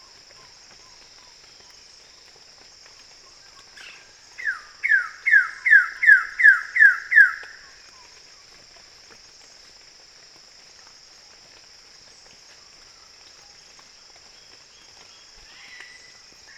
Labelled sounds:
Wilson's Bird-of-paradise (Diphyllodes respublica)
- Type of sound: song